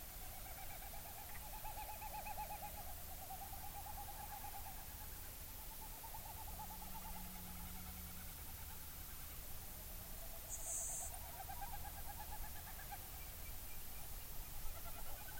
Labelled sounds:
Wilson's Snipe (Gallinago delicata)